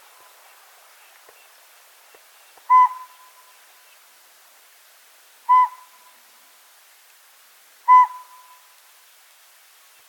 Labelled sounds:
Northern Pygmy Owl (Glaucidium californicum)
- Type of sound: call